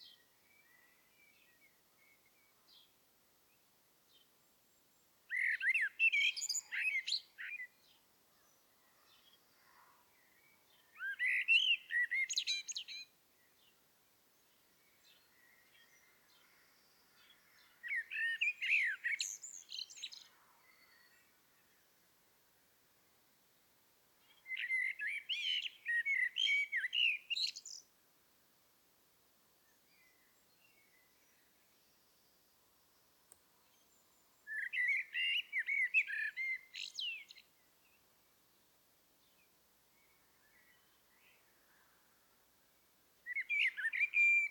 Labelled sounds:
Common Blackbird (Turdus merula)
- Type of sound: song